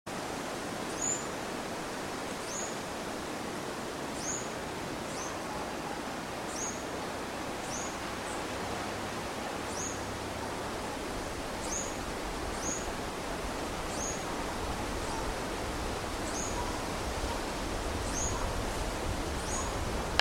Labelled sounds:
Madeira Firecrest (Regulus madeirensis)
- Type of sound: call
- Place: Parque Natural do Ribeiro Frio, Madeira, Portugal
- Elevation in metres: 900
- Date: 2012-07-17 09:30